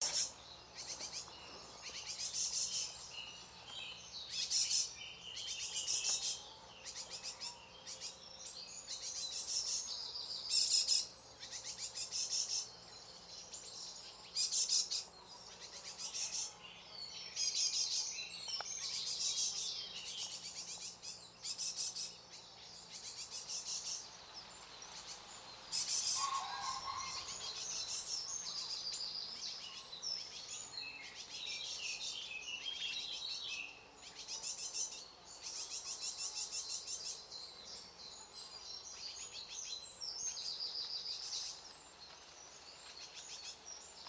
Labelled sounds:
Great Tit (Parus major)
- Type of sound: call
- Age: juvenile
- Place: Îles Chausey, Granville, Manche, Normandie, France
- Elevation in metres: 10
- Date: 2022-05-12 07:00